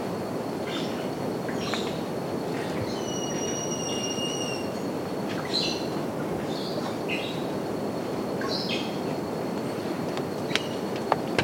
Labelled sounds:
Red-bellied Grackle (Hypopyrrhus pyrohypogaster)